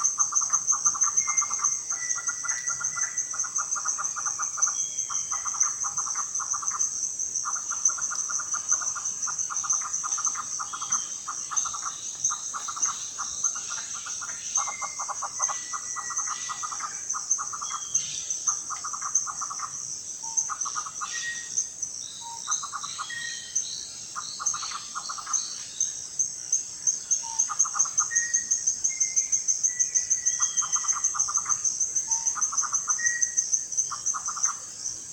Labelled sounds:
Song Wren (Cyphorhinus phaeocephalus)